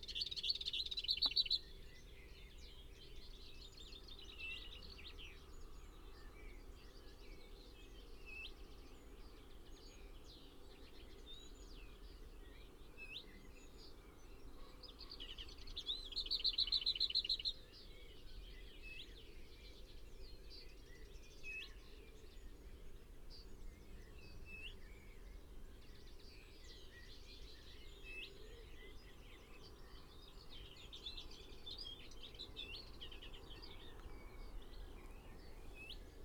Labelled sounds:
Lesser Whitethroat (Curruca curruca)
- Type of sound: song